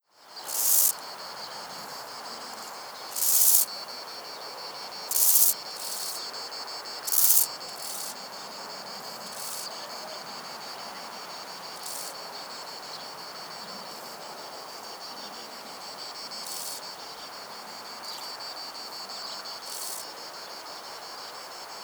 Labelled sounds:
Chorthippus jucundus
- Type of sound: calling song
- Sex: male
- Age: adult
- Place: Arles, Bouches-du-Rhône, Provence-Alpes-Côte d'Azur, France
- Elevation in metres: 0
- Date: 2016-07-03 15:15
- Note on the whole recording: Temperature unknown. High-pass filtered. me66